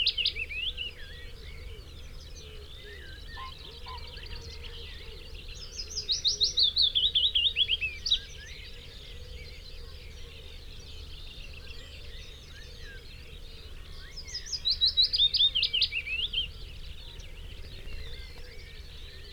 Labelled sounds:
Willow Warbler (Phylloscopus trochilus)
- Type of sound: song